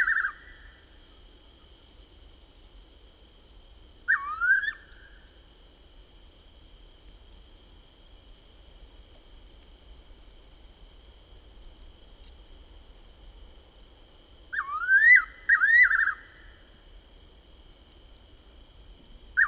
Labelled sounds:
Fiery-necked Nightjar (Caprimulgus pectoralis)
- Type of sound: song